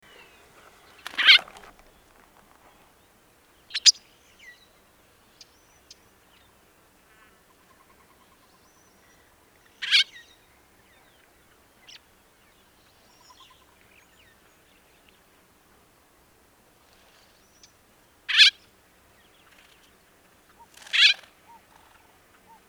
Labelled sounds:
Yellow-spotted Bush Sparrow (Gymnoris pyrgita)
- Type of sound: call
- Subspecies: pyrgita
- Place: Awash National Park, Ethiopia
- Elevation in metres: 1000
- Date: 2014-12-25 10:20
- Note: calls from a single bird moving through open thornscrub, in response to playback